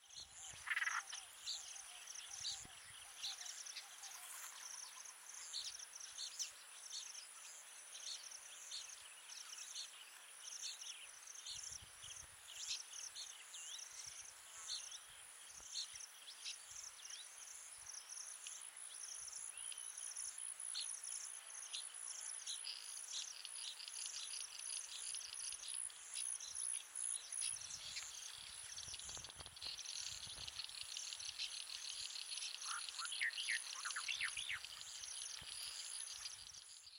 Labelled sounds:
Greater Swamp Warbler (Acrocephalus rufescens)
- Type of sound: call, song
- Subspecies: rufescens
- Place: Plaine du Sô, Abomey-Calavi, Benin
- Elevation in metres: 0
- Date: 2015-10-31 10:00
- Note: Call at start of recording, single song burst at 0:32 by a second bird nearby